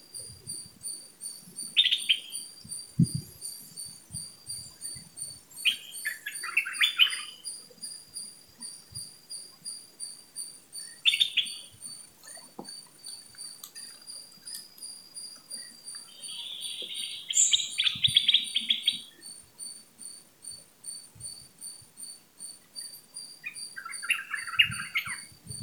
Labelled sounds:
Yellow-throated Bulbul (Pycnonotus xantholaemus)
- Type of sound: call